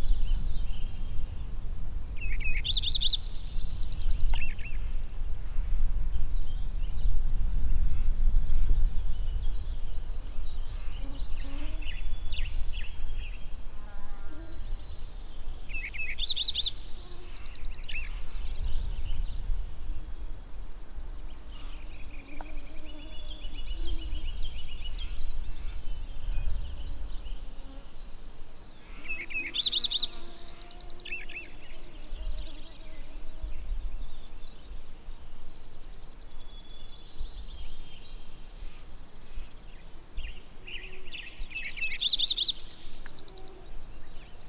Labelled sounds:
Lincoln's Sparrow (Melospiza lincolnii)
- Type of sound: song